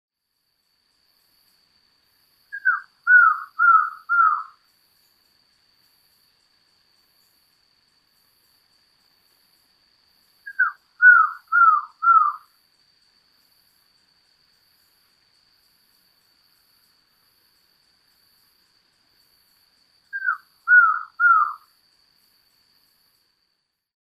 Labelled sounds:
Black-throated Trogon (Trogon rufus)
- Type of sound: song
- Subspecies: chrysochloros
- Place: Yacutinga Lodge, Andresito, Misiones, Argentina
- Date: 2003-03-20